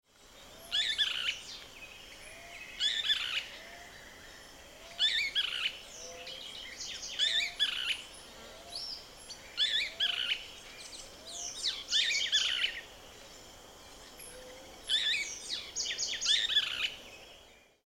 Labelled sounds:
Boat-billed Flycatcher (Megarynchus pitangua)
- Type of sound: dawn song
- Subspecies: pitangua
- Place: Awala-Yalimapo, French Guiana
- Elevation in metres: 4
- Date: 2008-06-13